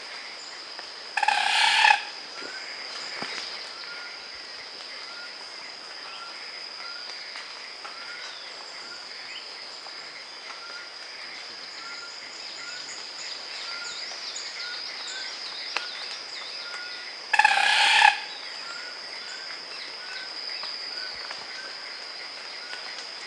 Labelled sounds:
African Broadbill (Smithornis capensis)
- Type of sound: song